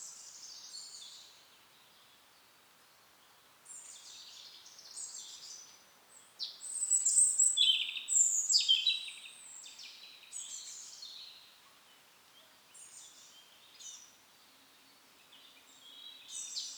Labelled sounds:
European Robin (Erithacus rubecula)
- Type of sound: song